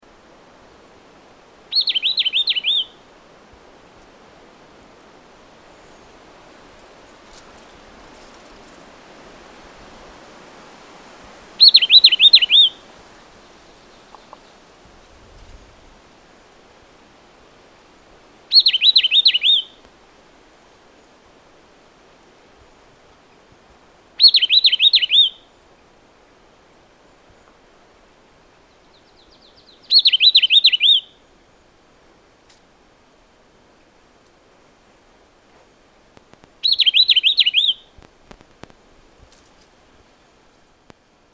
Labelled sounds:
Chin Hills Wren-Babbler (Spelaeornis oatesi)
- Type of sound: song
- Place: Mount Victoria, Myanmar
- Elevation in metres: 2600
- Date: 2011-01-15 09:00